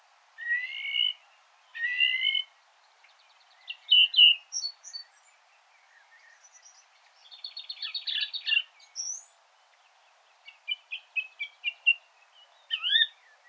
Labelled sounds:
Song Thrush (Turdus philomelos)
- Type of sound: song
- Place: Berlin, Berlin, Germany
- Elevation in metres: 60
- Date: 2017-06-05 08:30